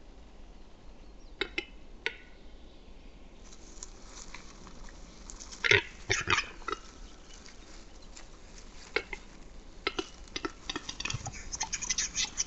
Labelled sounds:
Western Capercaillie (Tetrao urogallus)